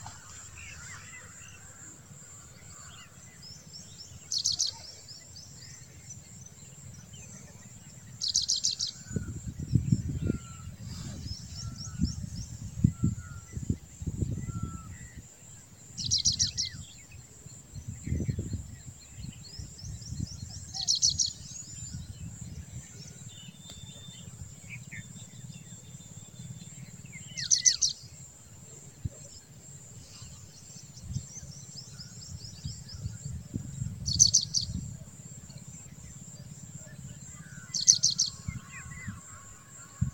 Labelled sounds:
Paddyfield Pipit (Anthus rufulus)